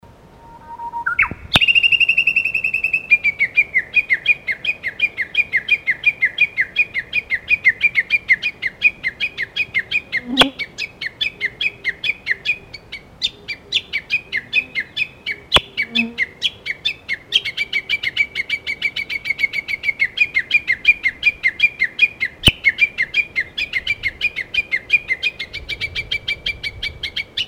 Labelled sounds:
Japanese Bush Warbler (Horornis diphone)
- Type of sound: song
- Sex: male
- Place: Kunashir Is., Sahalinskaya oblast', Russian Federation
- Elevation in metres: 70
- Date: 2013-07-17 21:30
- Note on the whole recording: record without editing, as a result of signal overmodulation, the recording level was changed